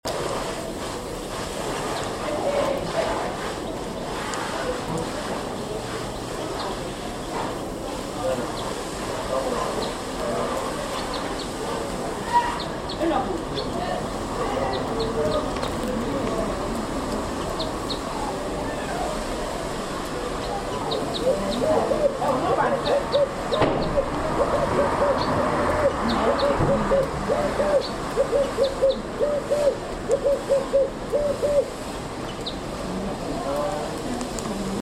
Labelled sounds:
Carmelite Sunbird (Chalcomitra fuliginosa)
- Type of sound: call
- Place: Jomoro, Western, Ghana
- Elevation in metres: 0
- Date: 2013-03-29 17:30
- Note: Calling from Bougainvillaea hedge by the hotel